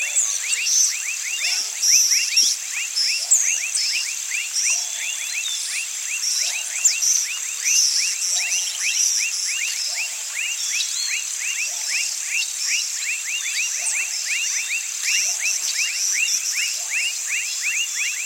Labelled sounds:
Neotropical Palm Swift (Tachornis squamata)
- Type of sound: flight call
- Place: Roura, Beauséjour, French Guiana
- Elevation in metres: 110
- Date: 2018-11-18 17:30